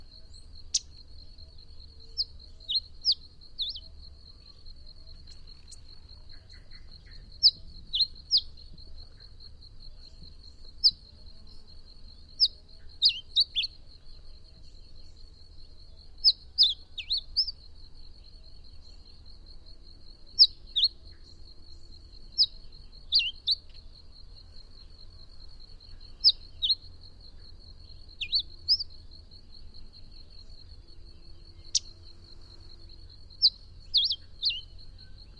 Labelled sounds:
Orange-breasted Bunting (Passerina leclancherii)
- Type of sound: song
- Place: Zona arqueológica de Xochicalco, Morelos, Mexico
- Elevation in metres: 1300
- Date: 2016-07-03 08:00
- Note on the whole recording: WILDTRONICS MONO AMPLIFIED TASCAM DR05